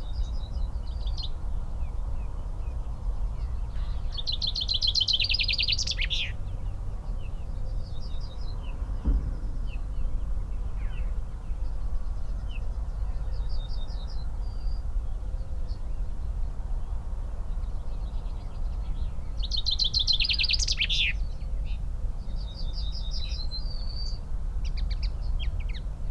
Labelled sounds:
Common Chaffinch (Fringilla coelebs)
- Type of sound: song